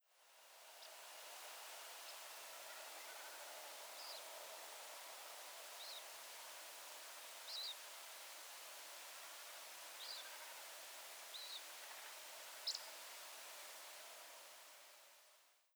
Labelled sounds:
Eurasian Woodcock (Scolopax rusticola)
- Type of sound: call
- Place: Puhatu, Alutaguse Rural Municipality, Ida-Viru maakond, Estonia
- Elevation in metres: 50
- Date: 2020-04-06 21:00